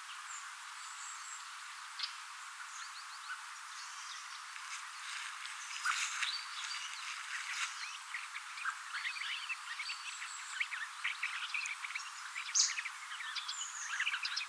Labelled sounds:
Fieldfare (Turdus pilaris)